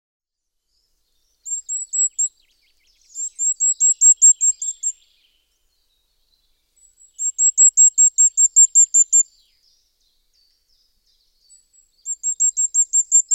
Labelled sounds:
Common Firecrest (Regulus ignicapilla)
- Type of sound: call
- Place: Hoge Venen, Liége, Belgium
- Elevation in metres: 500
- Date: 2021-04-20 09:30